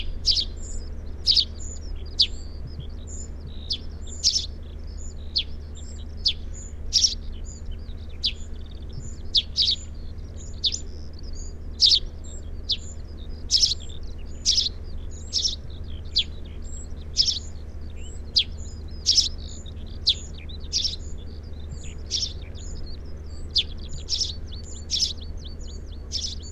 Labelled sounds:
Eurasian Tree Sparrow (Passer montanus)
- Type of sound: call
- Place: Tory Island, County Donegal, County Donegal, Ireland
- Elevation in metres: 10
- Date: 2021-06-05 13:00